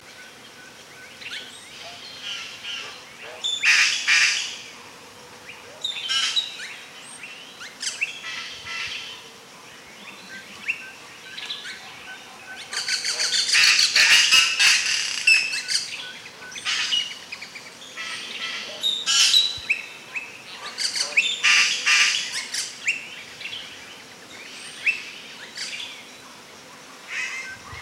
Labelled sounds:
Mexican Cacique (Cassiculus melanicterus)
- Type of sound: call
- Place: La Bajada, Nayarit, Mexico
- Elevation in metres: 50
- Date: 2002-04-01 07:30
- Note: ID certainty 100%. (Archiv. tape 145 side A track 26 seq. A)